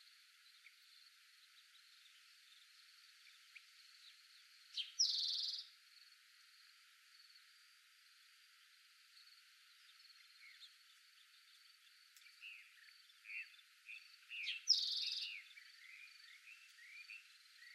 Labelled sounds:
Spotted Towhee (Pipilo maculatus)
- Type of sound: song